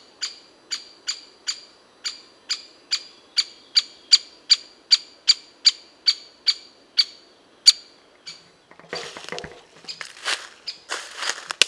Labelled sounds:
Great Spotted Woodpecker (Dendrocopos major)
- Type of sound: alarm call